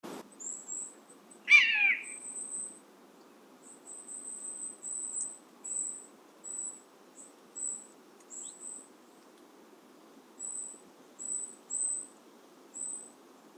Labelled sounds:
Common Buzzard (Buteo buteo)
- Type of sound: call
- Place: Augsburg, Siebentischwald, east of past Behringer Hof, Germany
- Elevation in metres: 500
- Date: 2017-07-23 08:00